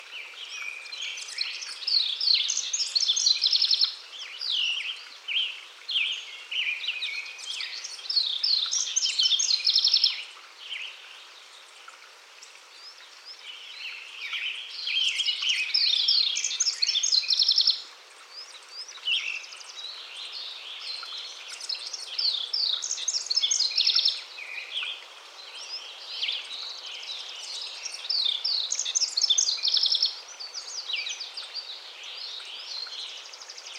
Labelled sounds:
House Wren (Troglodytes aedon)
- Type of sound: song
- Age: adult
- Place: Sunsites, Cochise County, Arizona, United States
- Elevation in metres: 2000
- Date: 2020-05-22 05:24